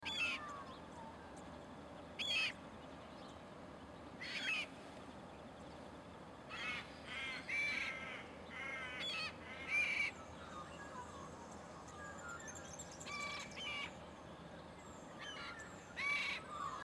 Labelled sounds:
Brown Falcon (Falco berigora)
- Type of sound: call
- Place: Werribee Treatment Plant, Victoria, Australia
- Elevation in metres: 0
- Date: 2012-03-26 08:00
- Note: Two birds calling in flight